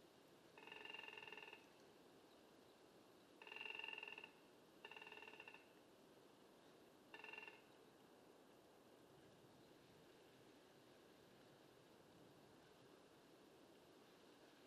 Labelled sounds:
Arizona Woodpecker (Leuconotopicus arizonae)
- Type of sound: drumming